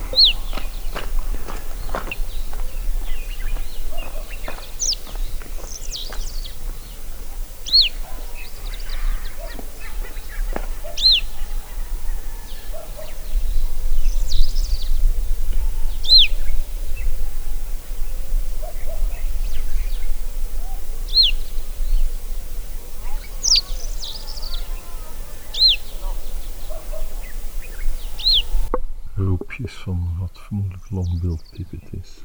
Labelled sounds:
Long-billed Pipit (Anthus similis)
- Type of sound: call